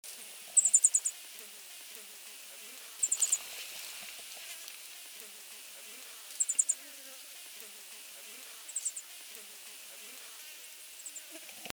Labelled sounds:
Grey Grasswren (Amytornis barbatus)
- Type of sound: call
- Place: Godyr Lagoon area, nr Clifton Hills Station, South Australia, Australia
- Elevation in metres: 20
- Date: 2015-10-27 11:45